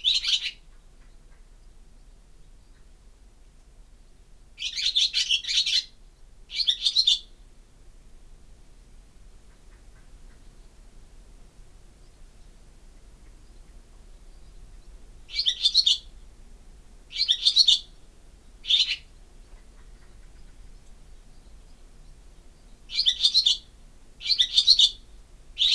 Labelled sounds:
Barn Swallow (Hirundo rustica)
- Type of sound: call